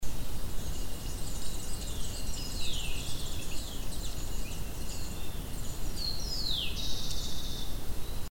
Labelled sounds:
Rufous-browed Conebill (Conirostrum rufum)
- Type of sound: song
- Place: Humedal de Cordoba, Bogota, Cundinamarca, Colombia
- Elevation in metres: 2600
- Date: 2007-08-10 10:30